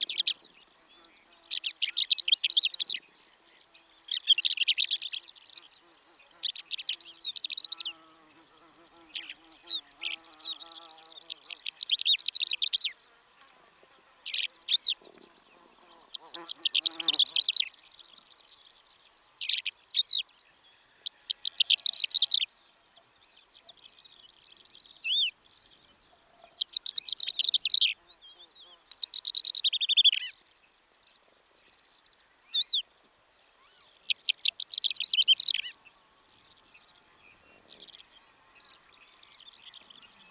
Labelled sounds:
Mediterranean Short-toed Lark (Alaudala rufescens)
- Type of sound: song